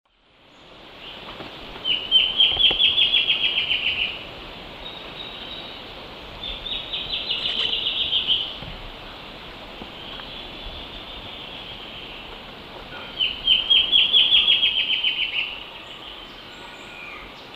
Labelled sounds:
Black-chinned Antbird (Hypocnemoides melanopogon)
- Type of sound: duet
- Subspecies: occidentalis
- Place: Sucumbíos: Río Aguarico between Zancudococha and Lagartococha, Ecuador
- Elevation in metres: 190